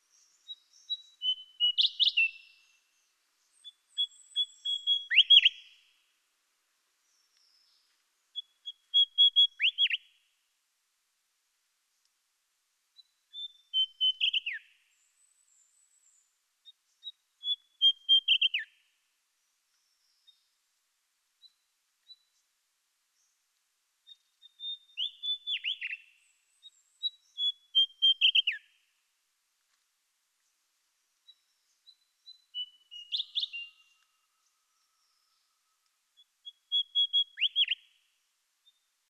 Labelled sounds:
Grey-bellied Tesia (Tesia cyaniventer)
- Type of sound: song